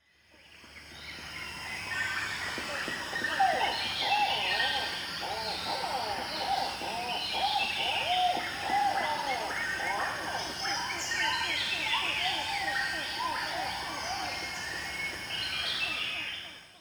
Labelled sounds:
Large Green Pigeon (Treron capellei)
- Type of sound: call
- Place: Taman Negara, Sungai Relau, Merapoh, Pahang, Malaysia
- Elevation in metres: 180
- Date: 2014-03-06 08:30